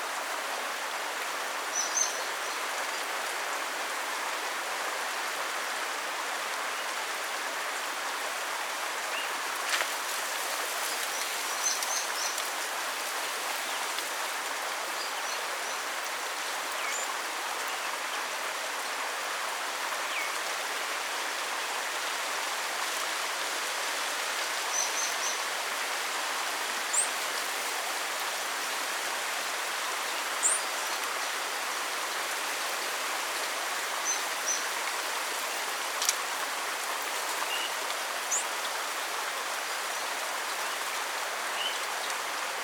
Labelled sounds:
Rusty-bellied Brushfinch (Atlapetes nationi)
- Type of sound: call